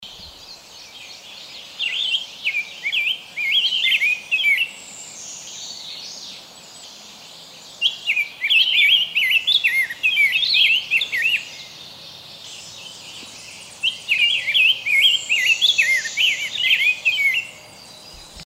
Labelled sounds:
Rose-breasted Grosbeak (Pheucticus ludovicianus)
- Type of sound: song
- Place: Cross Mountain, Norris, Tenessee, United States
- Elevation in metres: 700
- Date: 2012-04-29
- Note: Male in company with a female in a poplar